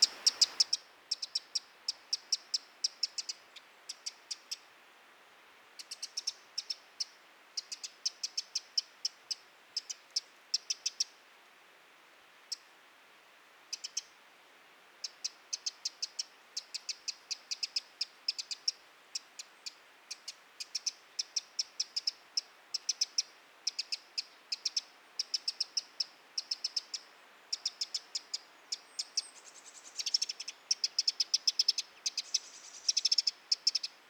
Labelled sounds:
Eurasian Wren (Troglodytes troglodytes)
- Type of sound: alarm call